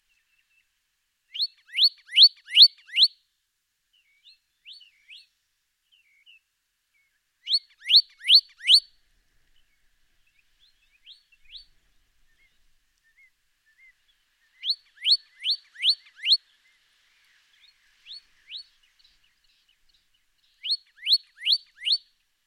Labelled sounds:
Pyrrhuloxia (Cardinalis sinuatus)
- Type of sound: song
- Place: General Bravo, Nuevo León, Mexico
- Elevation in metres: 260
- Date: 2017-07-15 16:30